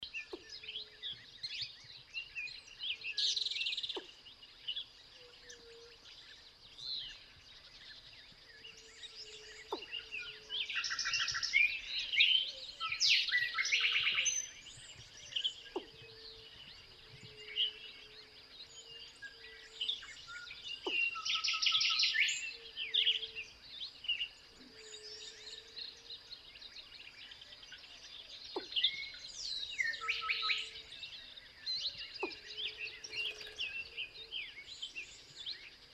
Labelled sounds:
Lesser Roadrunner (Geococcyx velox)
- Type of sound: call
- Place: Road to Santa Rosa at km 243 on Hwy 16, Sonora, Mexico
- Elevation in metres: 800
- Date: 2018-07-29 06:29